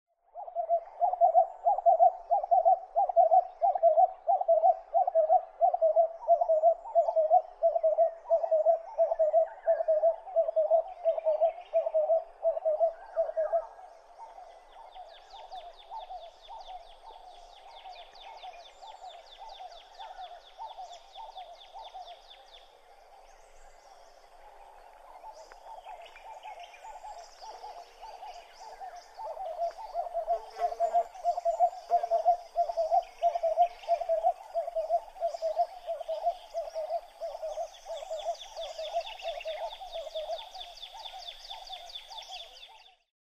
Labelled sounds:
Vinaceous Dove (Streptopelia vinacea)
- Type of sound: song
- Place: Mole National Park, Ghana
- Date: 2022-03-18 07:00